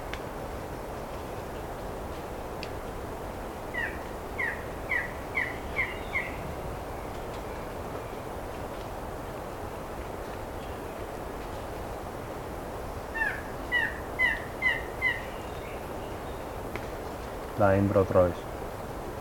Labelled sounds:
Uniform Antshrike (Thamnophilus unicolor)